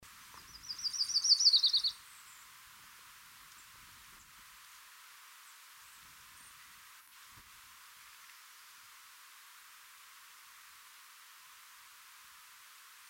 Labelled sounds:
Myrtle Warbler (Setophaga coronata)
- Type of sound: song
- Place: Turtle Marsh NWA, Iosco County, Michigan, United States
- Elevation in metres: 190
- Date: 2016-05-22 13:30